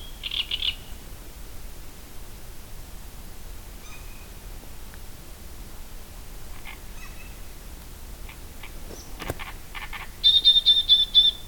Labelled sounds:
Great Reed Warbler (Acrocephalus arundinaceus)
- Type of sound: song